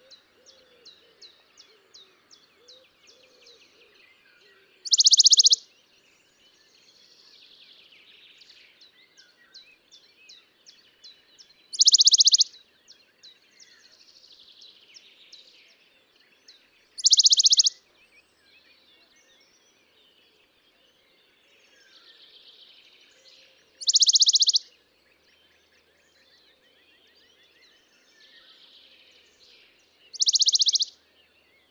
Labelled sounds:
Western Bonelli's Warbler (Phylloscopus bonelli)
- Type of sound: song